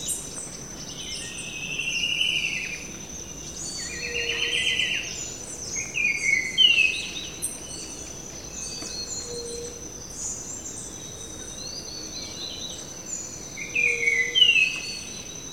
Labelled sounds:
Slate-colored Grosbeak (Saltator grossus)
- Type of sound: song